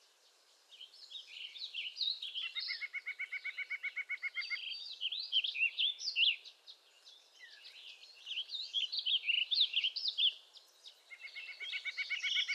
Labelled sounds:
Warbling Vireo (Vireo gilvus)
- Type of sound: song